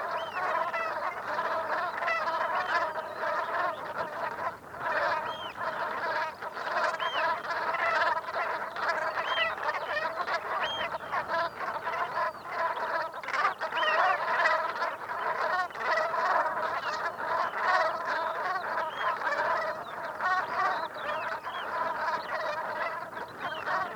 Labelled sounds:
Brant Goose (Branta bernicla)
- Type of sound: call